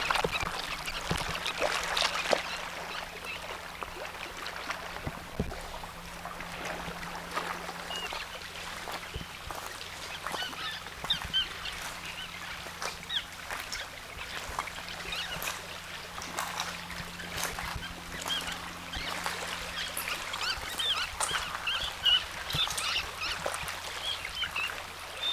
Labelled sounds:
Surfbird (Calidris virgata)
- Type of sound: call